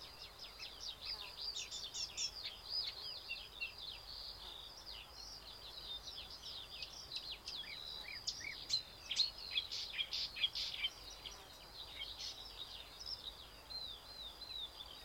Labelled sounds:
Marsh Warbler (Acrocephalus palustris)
- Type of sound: song